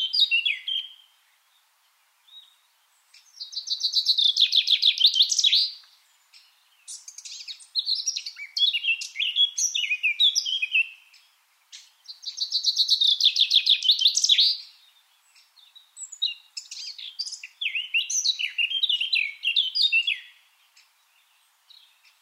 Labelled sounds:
Eurasian Blackcap (Sylvia atricapilla)
- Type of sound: song